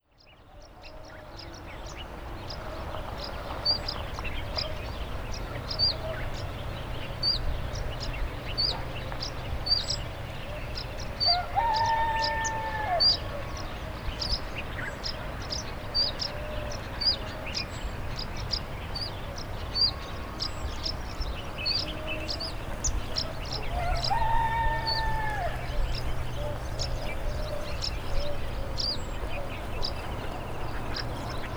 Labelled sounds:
Common Chiffchaff (Phylloscopus collybita)
- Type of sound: call
- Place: Emek HaMayanot (near Kfar Ruppin), Yizrael, North District, Israel
- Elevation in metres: -250
- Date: 2023-01-29 07:00
- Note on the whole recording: Chiffchaff ssp. unknown Kfar Ruppin Cemetery. The typical 'peep' type call given by many Chiffs in northern Israel in winter. The collybita 'hweet' type call is also heard/given by individuals though not in this instance